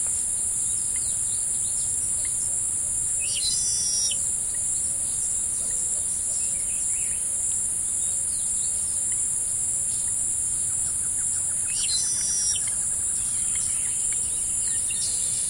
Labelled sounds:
Yellow-hooded Blackbird (Chrysomus icterocephalus)